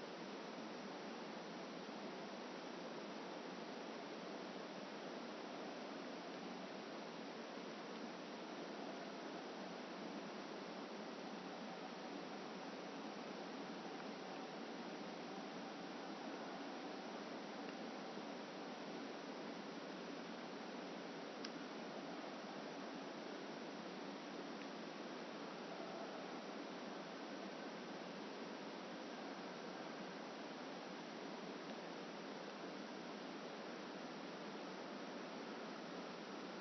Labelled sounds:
Tawny Owl (Strix aluco)
- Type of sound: song